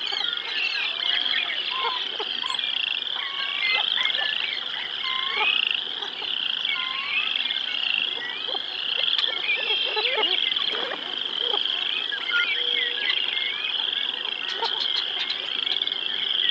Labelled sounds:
Wilson's Phalarope (Phalaropus tricolor)